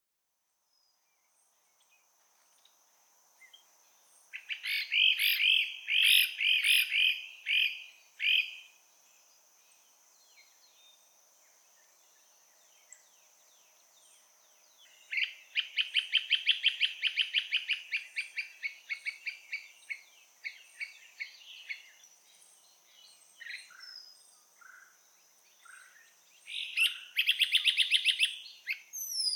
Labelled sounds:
Great Crested Flycatcher (Myiarchus crinitus)
- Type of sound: call
- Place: Skidaway Island, Chatham County, GA USA, United States
- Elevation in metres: 0
- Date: 2020-05-29 07:30